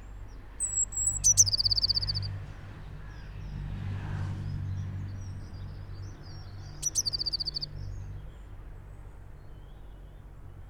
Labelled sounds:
Eurasian Blue Tit (Cyanistes caeruleus)